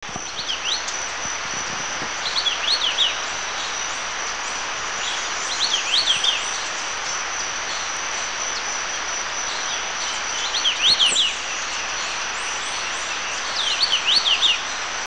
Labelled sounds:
Dusky-capped Greenlet (Pachysylvia hypoxantha)
- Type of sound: song
- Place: Quebrada Pacasmayo - Manu (Madre de Dios), Peru
- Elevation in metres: 650
- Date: 2008-04-16 09:00